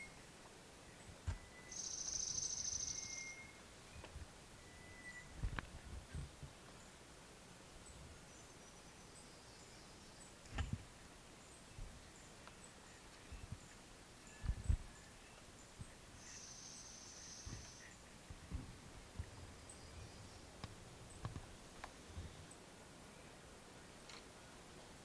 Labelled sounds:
White-sided Flowerpiercer (Diglossa albilatera)
- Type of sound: song
- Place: Reserva Natural Cerro El Ingles, Valle del Cauca, Colombia
- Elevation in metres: 2100
- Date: 2011-03-11 07:30